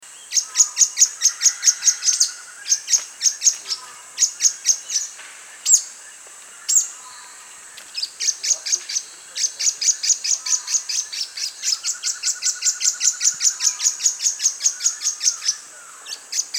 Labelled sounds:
Checker-throated Stipplethroat (Epinecrophylla fulviventris)
- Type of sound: call
- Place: Cerro Pirre (lower), Panama
- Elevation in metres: 90
- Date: 2016-12-16